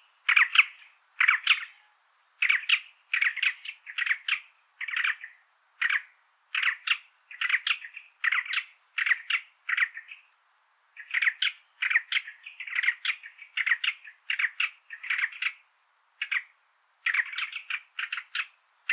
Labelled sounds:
Plain-tailed Wren (Pheugopedius euophrys)